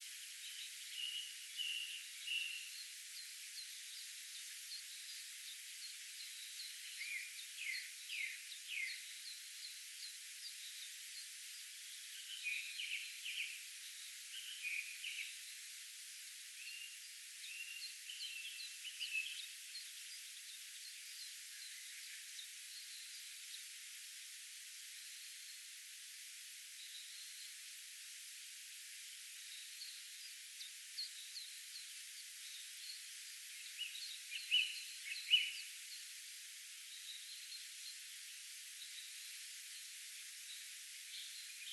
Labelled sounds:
Song Thrush (Turdus philomelos)
- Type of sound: song
- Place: Stadtwald Augsburg, WEST OF LANGES GERÄUMT, Germany
- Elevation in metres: 500
- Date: 2015-06-07 06:30